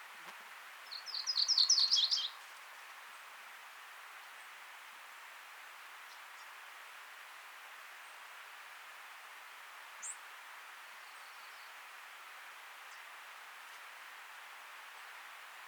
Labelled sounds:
Audubon's Warbler (Setophaga auduboni)